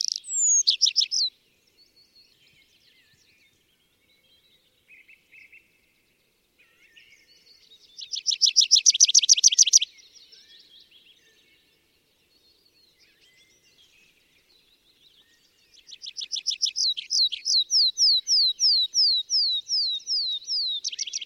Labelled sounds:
Tree Pipit (Anthus trivialis)
- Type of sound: song